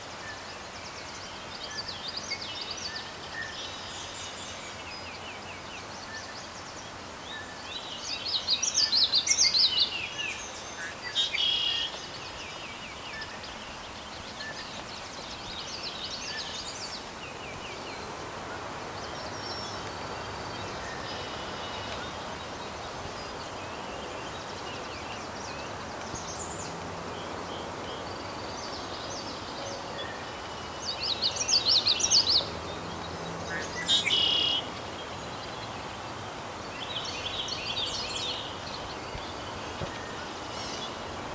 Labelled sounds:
Chestnut-sided Warbler (Setophaga pensylvanica)
- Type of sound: song
- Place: Hawk Rise Sanctuary (near Linden), Union County, New Jersey, United States
- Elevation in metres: 0
- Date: 2020-05-11 07:00